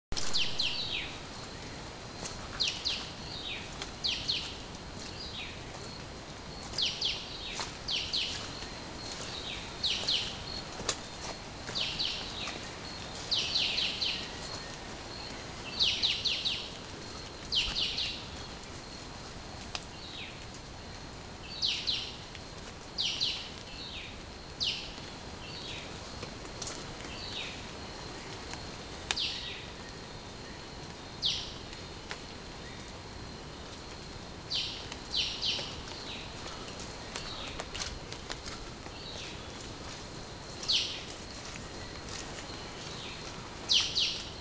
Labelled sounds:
Beautiful Jay (Cyanolyca pulchra)
- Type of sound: song, alarma
- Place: 30 Colombia DMI Cuchilla del san juan, Apia risaralda, Colombia
- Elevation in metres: 1800
- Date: 2011-05-12